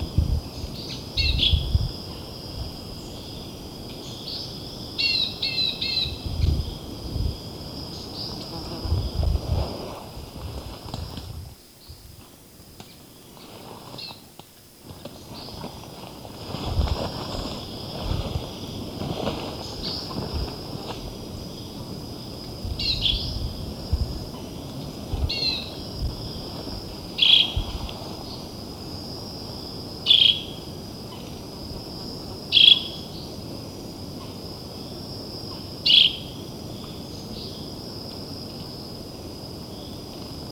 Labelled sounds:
Orange-bellied Euphonia (Euphonia xanthogaster)
- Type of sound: call